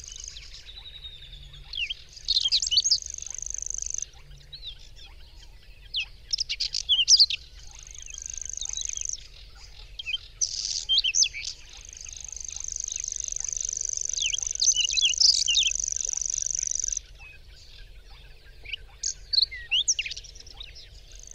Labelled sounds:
Whinchat (Saxicola rubetra)
- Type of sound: song